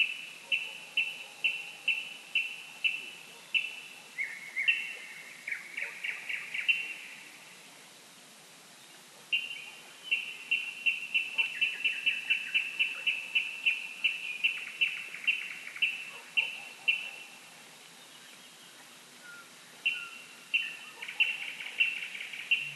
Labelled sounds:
Water Rail (Rallus aquaticus)
- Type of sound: song